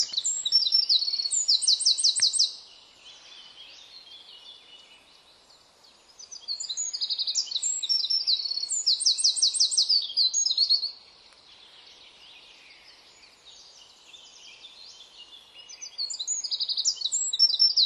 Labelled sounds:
Eurasian Wren (Troglodytes troglodytes)
- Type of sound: song
- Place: Črnuče District (near Ljubljana), Ljubljana, Slovenia
- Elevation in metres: 300
- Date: 2017-04-23 10:00